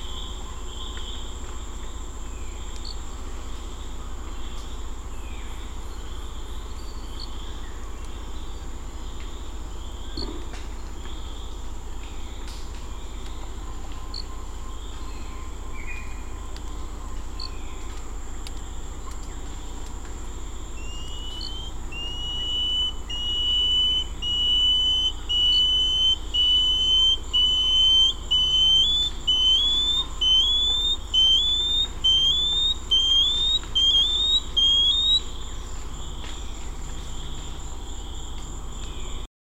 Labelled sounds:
Banded Antbird (Dichrozona cincta)
- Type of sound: Song